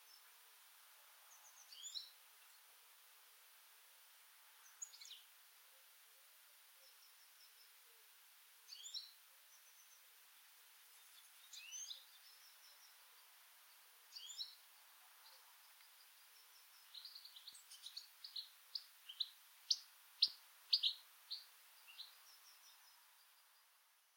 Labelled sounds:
European Goldfinch (Carduelis carduelis)
- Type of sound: call